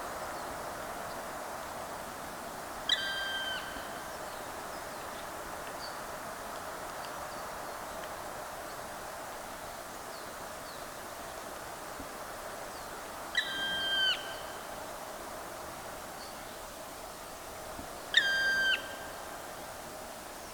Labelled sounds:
Black Woodpecker (Dryocopus martius)